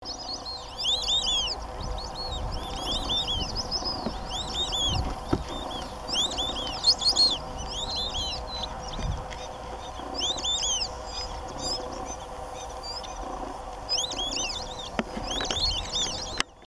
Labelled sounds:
White-faced Whistling Duck (Dendrocygna viduata)
- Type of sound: song
- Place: Colonia Itapebí - Salto, Uruguay
- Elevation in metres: 110
- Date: 2015-08-25 12:00